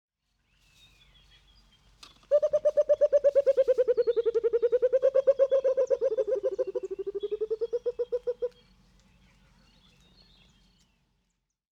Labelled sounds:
Burchell's Coucal (Centropus burchellii)
- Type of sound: duet, song
- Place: Manyeleti Game Reserve, South Africa
- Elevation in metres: 360
- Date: 2023-08-31 07:30